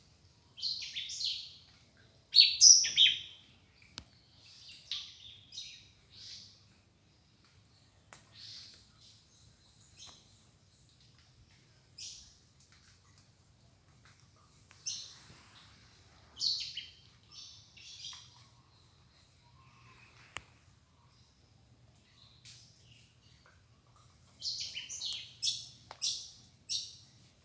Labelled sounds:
Lemon-bellied Flyrobin (Microeca flavigaster)
- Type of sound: song